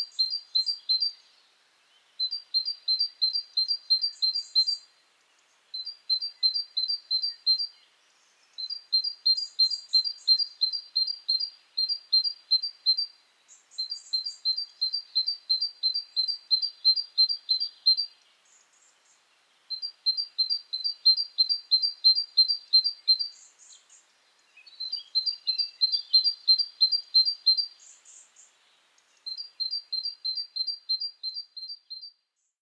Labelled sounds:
Great Tit (Parus major)
- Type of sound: song